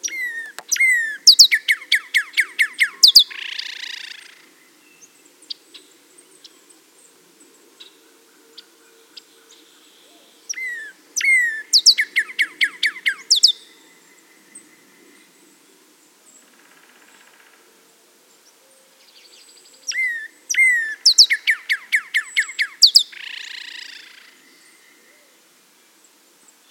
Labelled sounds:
Northern Cardinal (Cardinalis cardinalis)
- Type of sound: song